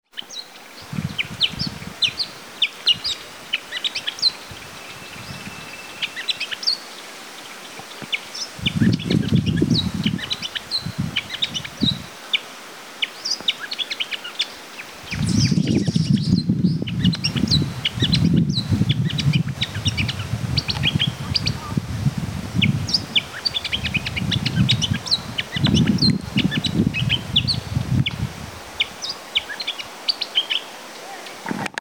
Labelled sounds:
Mackinnon's Shrike (Lanius mackinnoni)
- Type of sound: Song
- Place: Kibungo area, Rwanda
- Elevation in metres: 1450
- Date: 2010-09-06 07:00